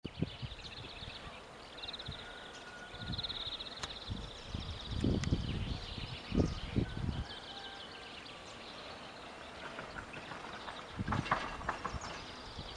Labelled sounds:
European Greenfinch (Chloris chloris)
- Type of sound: song
- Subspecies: chloris
- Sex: male
- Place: Toky, Pidvolochys'kyi district, Ternopil's'ka oblast, Ukraine
- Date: 2017-04-26 10:02